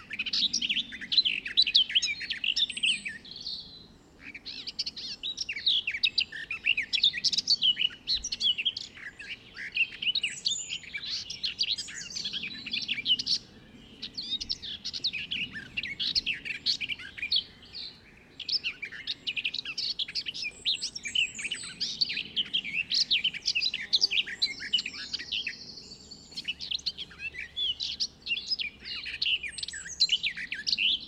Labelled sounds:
Garden Warbler (Sylvia borin)
- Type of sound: song